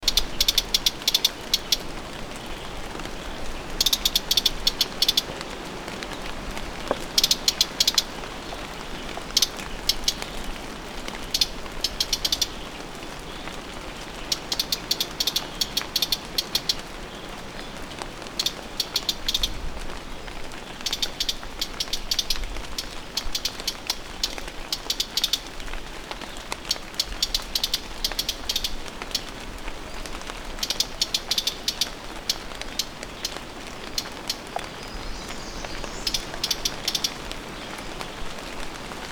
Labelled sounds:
Malagasy Brush Warbler (Nesillas typica)
- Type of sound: song
- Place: Amber Mountain National Park, Madagascar
- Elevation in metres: 1100
- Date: 2020-10-22 06:50